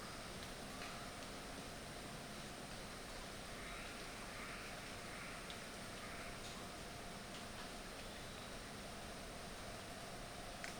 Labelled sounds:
Metaphrynella pollicaris
- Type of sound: advertisement call